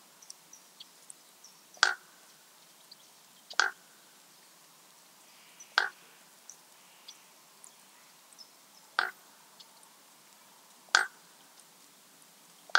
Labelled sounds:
Northern Raven (Corvus corax)
- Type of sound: call